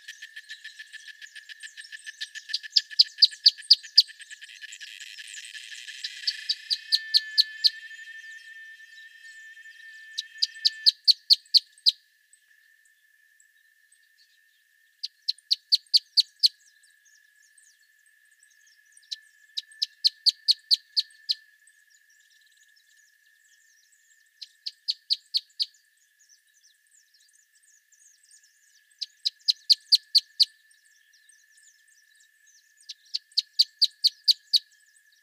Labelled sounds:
Bolivian Earthcreeper (Tarphonomus harterti)